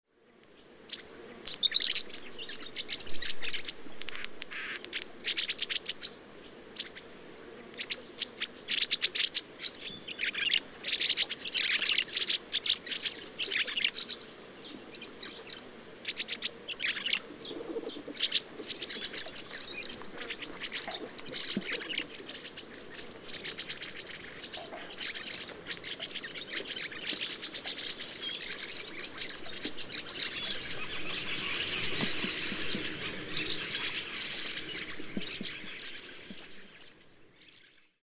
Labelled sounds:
Tree Martin (Petrochelidon nigricans)
- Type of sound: call
- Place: The Loop, Kalbarri National Park, Kalbarri, Australia
- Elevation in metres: 200
- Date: 2012-05-11 11:25
- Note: Flock roosting in trees by the river. Recording equipment: Telinga Pro 7 Dat Mic, Sound Devices 702